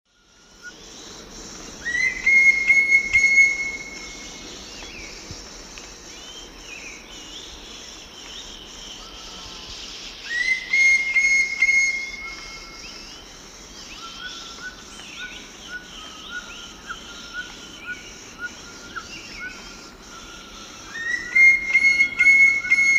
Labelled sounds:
Ringed Woodpecker (Celeus torquatus)
- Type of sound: call
- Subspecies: occidentalis
- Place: Orellana: 'Maxus' road km 37 (27 km SSE Pompeya), Ecuador
- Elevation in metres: 275